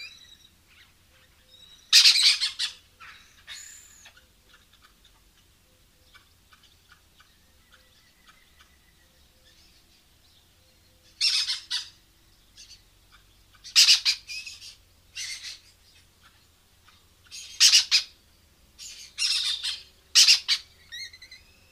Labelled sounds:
Lesser Kestrel (Falco naumanni)